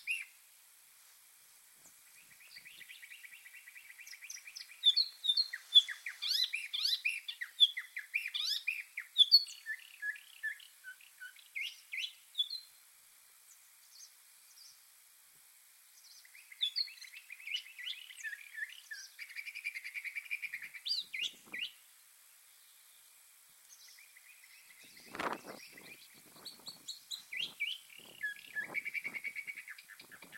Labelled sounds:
Eastern Orphean Warbler (Curruca crassirostris)
- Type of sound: song